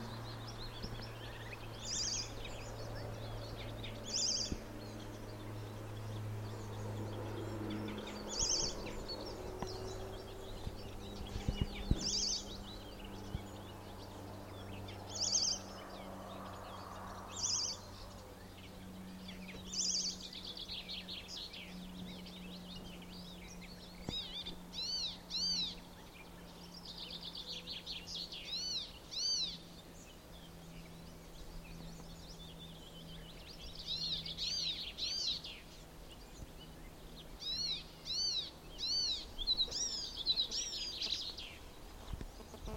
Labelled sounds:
Icterine Warbler (Hippolais icterina)
- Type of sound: song
- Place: Laggan, Highland, Scotland, United Kingdom
- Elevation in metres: 260
- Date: 2016-06-10 11:00
- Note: No modification. Bird in Birches 10m from ground. Traffic noise